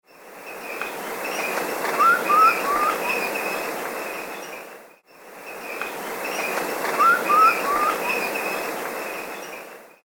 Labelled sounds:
Rufous-bellied Nighthawk (Lurocalis rufiventris)
- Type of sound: song, song in flight
- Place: Esmeraldas: Cayapachupa, Cordillera de Toisán, Cotacachi-Cayapas Ecological Reserve, Ecuador
- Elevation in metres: 3000